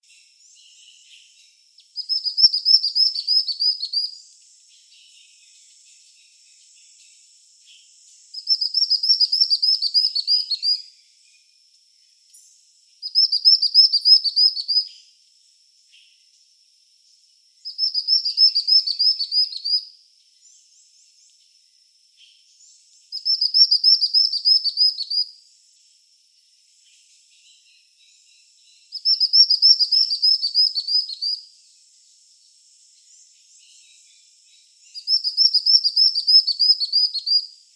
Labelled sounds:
White-bibbed Antbird (Myrmoderus loricatus)
- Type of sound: song
- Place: Reserva Ecológica de Guapi Açu (REGUA), RJ, Brazil
- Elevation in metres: 30
- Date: 2015-09-06 12:30